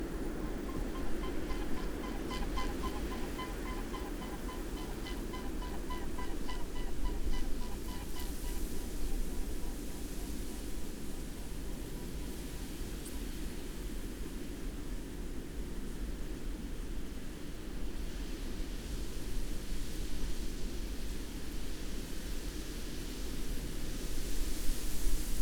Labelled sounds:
Mute Swan (Cygnus olor)
- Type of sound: wing beats
- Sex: male
- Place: Suffolk Coastal District, Suffolk, England, United Kingdom
- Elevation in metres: 0
- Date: 2012-09-09 19:29
- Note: Mute swan wing beats ... not filtered ... parabolic ... windy